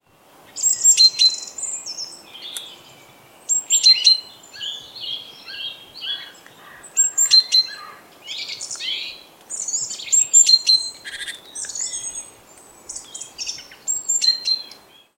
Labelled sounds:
Great Tit (Parus major)
- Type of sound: call
- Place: Arrondissement de Saint-Brieuc (near Guerlédan), Côtes-d'Armor, Brittany, France
- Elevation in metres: 150
- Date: 2022-01-30 09:00